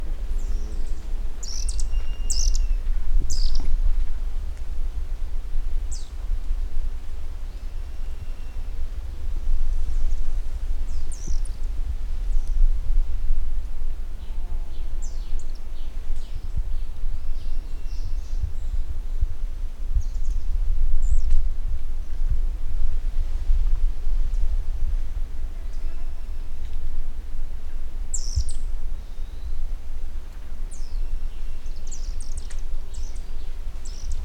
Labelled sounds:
Band-rumped Swift (Chaetura spinicaudus)
- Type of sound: song
- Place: road to the Rio Cuyuni east of Tumeremo, Bolivar, Venezuela
- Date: 2006-12-30 12:45